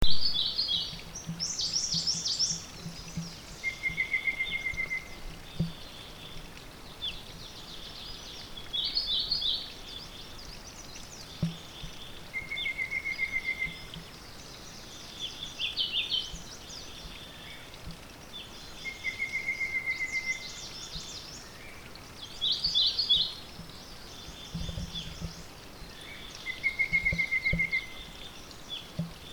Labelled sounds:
Whistler's Warbler (Phylloscopus whistleri)
- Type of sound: call
- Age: adult
- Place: Mindat, Chin State, Myanmar
- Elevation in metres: 2700
- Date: 2017-01-29 12:00